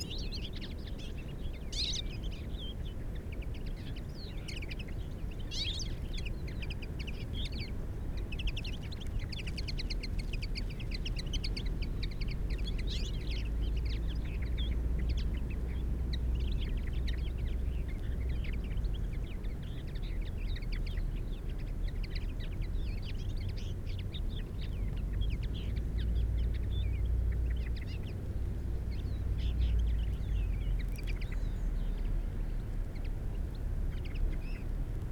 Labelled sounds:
European Goldfinch (Carduelis carduelis)